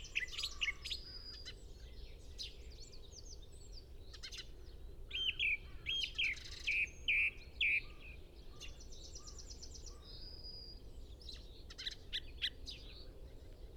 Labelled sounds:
Song Thrush (Turdus philomelos)
- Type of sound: song